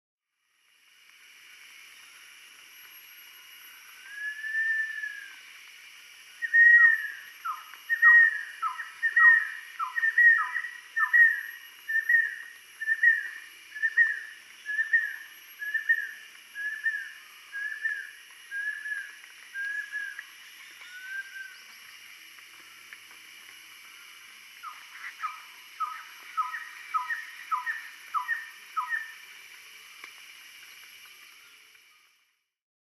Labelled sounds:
Banded Kingfisher (Lacedo pulchella)
- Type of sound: song
- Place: Yong trail. Taman Negara, Pahang, Malaysia
- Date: 2014-05-31 08:30